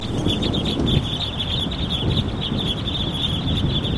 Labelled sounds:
Parrot Crossbill (Loxia pytyopsittacus)
- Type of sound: call
- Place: Molenhoek, Heumen, Gelderland, Netherlands
- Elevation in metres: 50
- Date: 2013-12-22 09:50
- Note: Snippet of a earlier uploaded long call